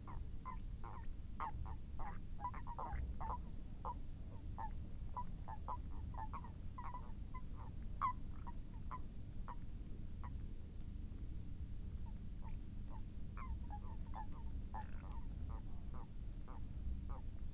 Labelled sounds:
Common Toad (Bufo bufo)
- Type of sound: advertisement call